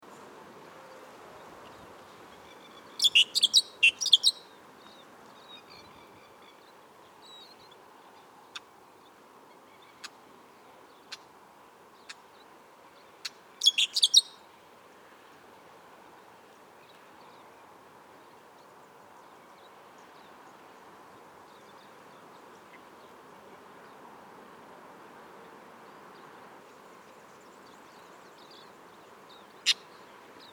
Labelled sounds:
Crescent Honeyeater (Phylidonyris pyrrhopterus)
- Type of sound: call, song
- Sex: male
- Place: Oatlands, Southern Midlands Council, Tasmania, Australia
- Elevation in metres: 400
- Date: 2019-08-31 16:00